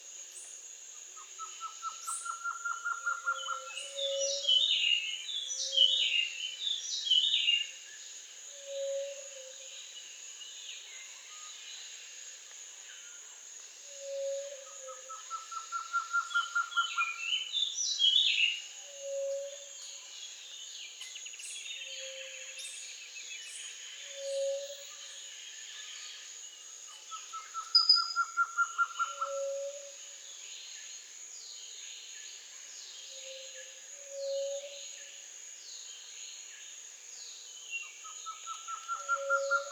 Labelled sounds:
Blue-crowned Trogon (Trogon curucui)
- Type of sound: song
- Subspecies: peruvianus
- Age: adult
- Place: Área Protegida y Reserva Natural Aquicuana, near Riberalta, Bolivia
- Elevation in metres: 140
- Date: 2023-10-20 07:13